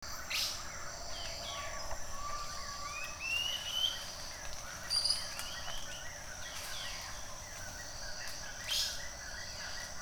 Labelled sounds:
Olivaceous Flatbill (Rhynchocyclus olivaceus)
- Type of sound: call
- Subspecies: aequinoctialis
- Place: Rio Branco, Parque Zoobotânico da Universidade Federal do Acre, Brazil
- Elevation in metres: 160
- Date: 2017-06-29 07:00
- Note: FCF 2703